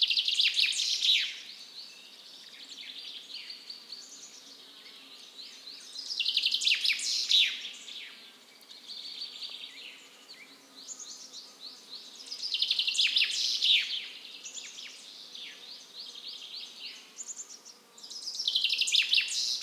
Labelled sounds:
Common Chaffinch (Fringilla coelebs)
- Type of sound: song